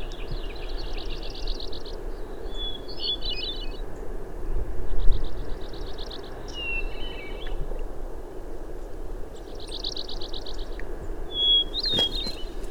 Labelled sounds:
Hermit Thrush (Catharus guttatus)